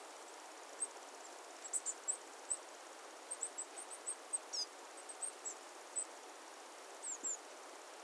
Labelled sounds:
Coal Tit (Periparus ater)
- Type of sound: call
- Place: Gäfner Höhe, Laterns, Vorarlberg, Austria
- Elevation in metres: 1800
- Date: 2021-10-20 11:35
- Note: mountain pass, 1790m asl, "DayMig", Teil 3